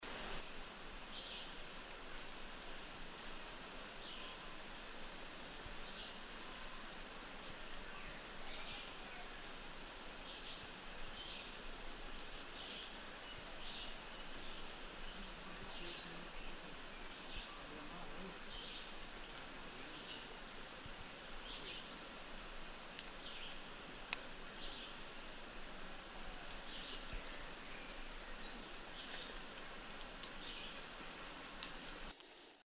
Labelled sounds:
White-chinned Sapphire (Chlorestes cyanus)
- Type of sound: canto 2
- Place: PARNA/Araticum, Araticum-CE, Ceará, Brazil
- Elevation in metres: 300
- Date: 2017-02-18 12:45
- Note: remarks:Macho adulto; habitat:Caatinga arborea/arbustiva; recorder:Sony PCM-M10; microphone:Sennheiser ME-066; volume setting:7.; weather:Nublado